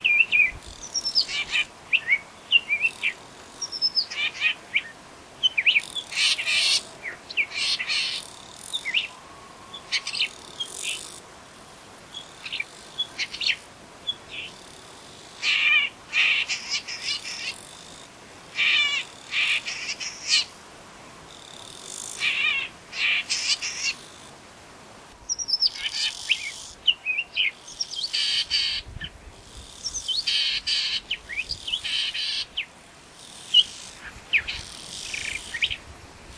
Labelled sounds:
Southern Fiscal (Lanius collaris)
- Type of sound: mimic, song
- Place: Rietvlei nr 2, Montagu, Western Cape, South Africa
- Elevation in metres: 440
- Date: 2017-02-20 11:54
- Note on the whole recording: Bird sitting & singing for a good four straight hours. Sounds happy :-) Same bird (and songline) as XC383579 and XC383580 Species mimicked: • 0:00 Southern Grey Tit (SGT) or Piet-tjou-tjou (Parus afer) • 0:26 SGT • 0:50 SGT • 0:54 Redwing Starling (song) (Onychognathus morio) • 1:00 Redwing Starling (alarm) • 1:07 Titbabbler (Chestnutvented Titbabbler) (Sylvia subcoerulea)